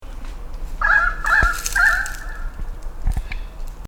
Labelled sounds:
Pied Currawong (Strepera graculina)
- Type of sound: song
- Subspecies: graculina
- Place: Australia Garigal National Park, NSW, Australia
- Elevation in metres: 100